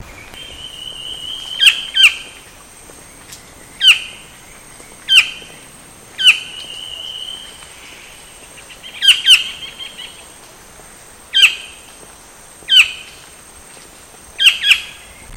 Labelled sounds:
Collared Kingfisher (Todiramphus chloris)
- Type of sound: call
- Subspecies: humii
- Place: Kuala Selangor, Selangor, Malaysia
- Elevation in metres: 20
- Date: 2014-07-23 10:00